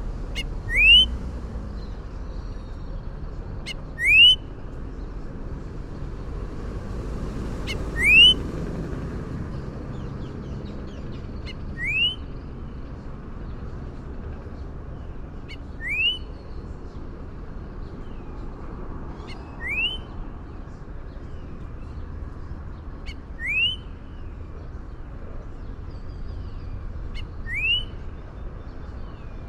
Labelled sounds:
Cinnamon-bellied Saltator (Saltator grandis)
- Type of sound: song